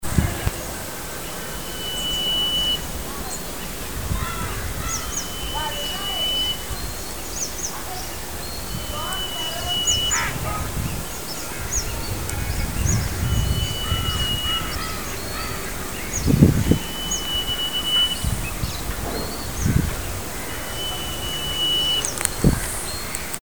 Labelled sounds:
Common Iora (Aegithina tiphia)
- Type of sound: call, song
- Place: Khotigao, WLS, Canacona- Goa, India
- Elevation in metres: 100
- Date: 2016-03-20 07:00